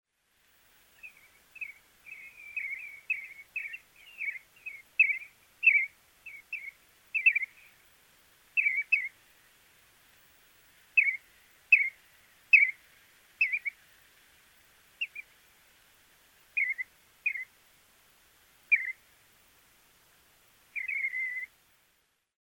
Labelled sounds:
Tawny-throated Dotterel (Oreopholus ruficollis)
- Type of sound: call
- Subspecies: ruficollis
- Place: Estancia 25 de Mayo (La Seccion), El Calafate, Santa Cruz, Argentina
- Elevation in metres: 25